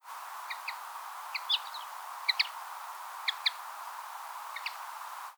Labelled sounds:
Common Linnet (Linaria cannabina)
- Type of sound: flight call
- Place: Main-Taunus (near Eschborn), Darmstadt, Hessen, Germany
- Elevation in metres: 200
- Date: 2021-10-29 16:00